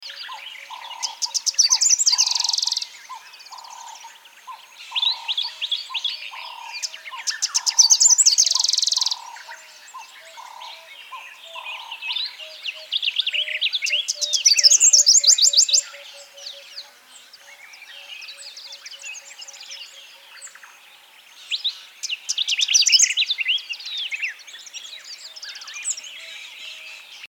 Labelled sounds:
White-bellied Sunbird (Cinnyris talatala)
- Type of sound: song
- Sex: male
- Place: Mkhuze Game Reserve, Kwazulu-Natal, South Africa
- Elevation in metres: 120
- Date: 2019-11-06 06:33